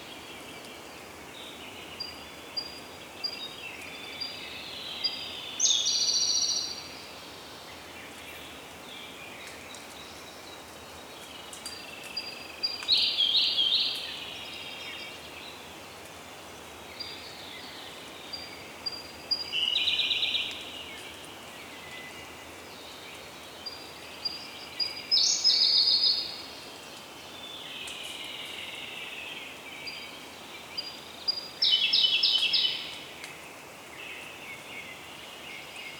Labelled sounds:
Siberian Blue Robin (Larvivora cyane)